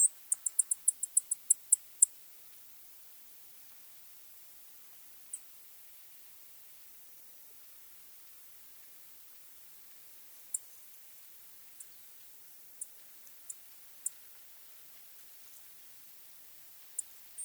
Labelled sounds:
Black-chinned Sparrow (Spizella atrogularis)
- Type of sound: call